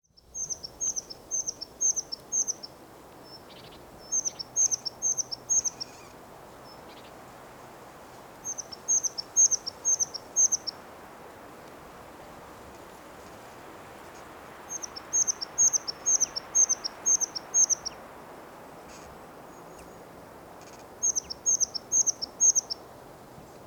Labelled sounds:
European Crested Tit (Lophophanes cristatus)
- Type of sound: alarm call, call
- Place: Roussayrolles, Tarn, Occitanie, France
- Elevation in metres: 480
- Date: 2023-03-04 17:55